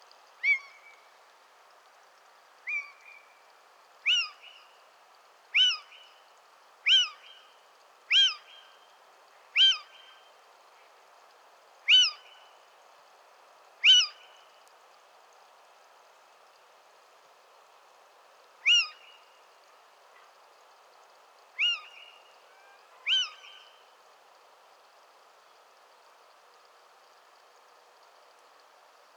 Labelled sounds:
Little Owl (Athene noctua)
- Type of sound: song
- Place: Villepreux, Yvelines, Île-de-France, France
- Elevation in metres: 80
- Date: 2020-03-17 05:30